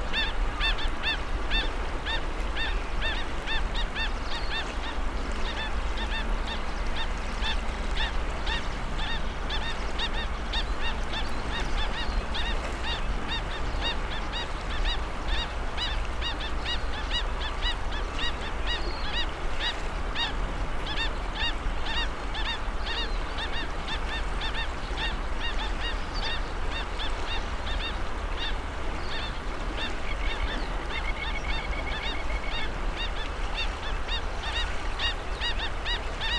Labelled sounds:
Pied Stilt (Himantopus leucocephalus)
- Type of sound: alarm call